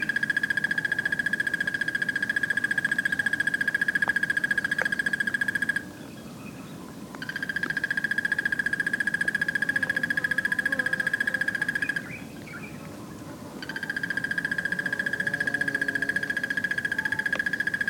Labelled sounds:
Crested Barbet (Trachyphonus vaillantii)
- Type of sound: song